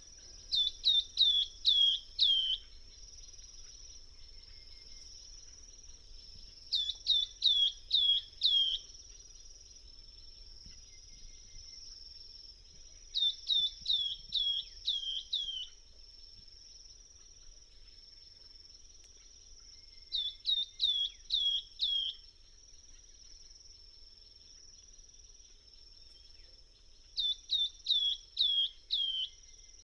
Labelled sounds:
Jerdon's Babbler (Chrysomma altirostre)